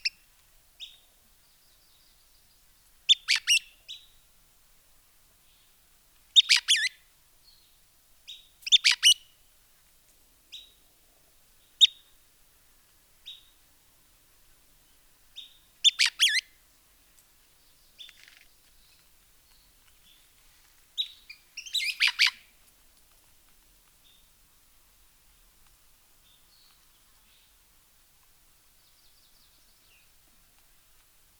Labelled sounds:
Hammond's Flycatcher (Empidonax hammondii)
- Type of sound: call